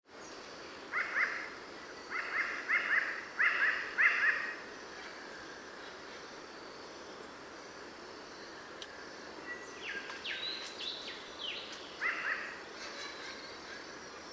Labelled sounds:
New Caledonian Crow (Corvus moneduloides)
- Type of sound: call
- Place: Les Grandes Fongeres, Farino, New Caledonia, France
- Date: 2009-07-03